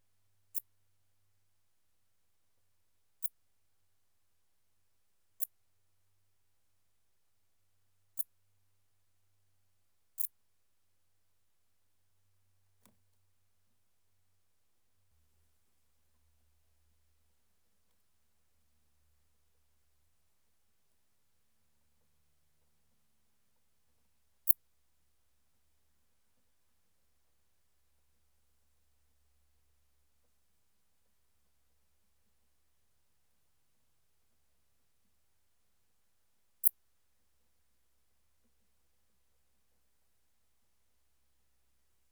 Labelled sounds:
Wartbiter (Decticus verrucivorus)
- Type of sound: calling song
- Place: N.P. De Hoge Veluwe, De Plijmen, Netherlands
- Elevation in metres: 35
- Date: 1993-07-18